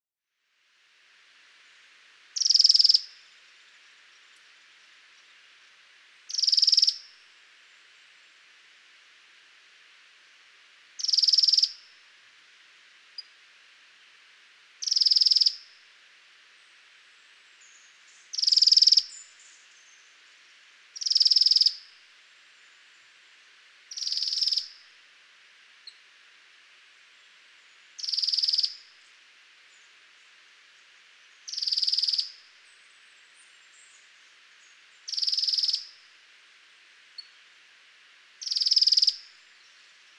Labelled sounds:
Thorn-tailed Rayadito (Aphrastura spinicauda)
- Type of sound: song
- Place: Reserva Nacional Altos de Lircay, VII Región, Chile
- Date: 2018-11-30 19:00